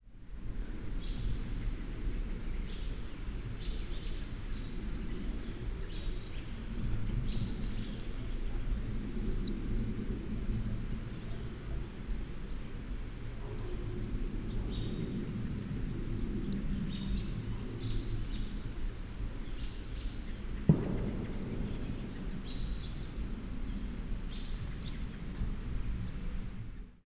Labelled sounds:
Red Warbler (Cardellina rubra)
- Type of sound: call
- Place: Magdalena Contreras (near Ciudad de México), Distrito Federal, Mexico
- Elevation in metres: 3300
- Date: 2016-08-28 09:30
- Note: Microphone Parabolic 23 Inches Ornitronik and Tascam DR-40